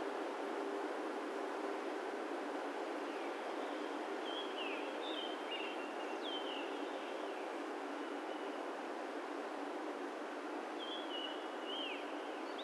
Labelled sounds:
Austral Thrush (Turdus falcklandii)